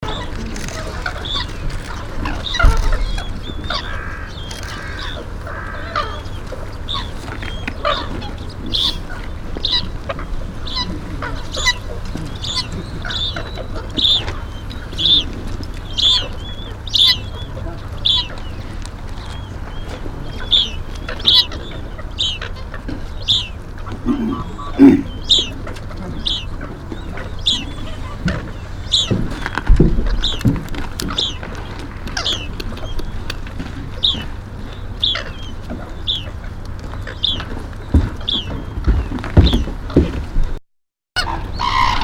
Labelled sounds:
Red-crowned Crane (Grus japonensis)
- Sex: female, male
- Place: Kushiro, Japan
- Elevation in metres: 40
- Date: 2008-02-25 14:00